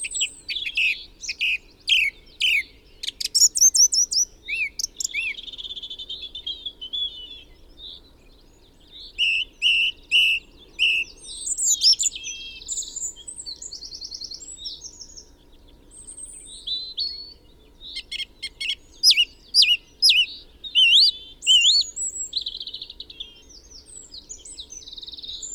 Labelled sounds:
Song Thrush (Turdus philomelos)
- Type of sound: song